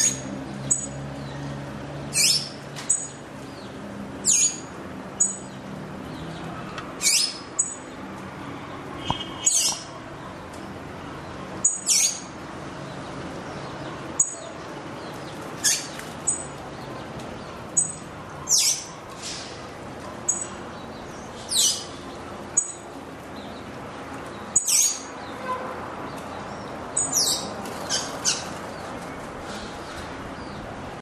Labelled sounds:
Blue-grey Tanager (Thraupis episcopus)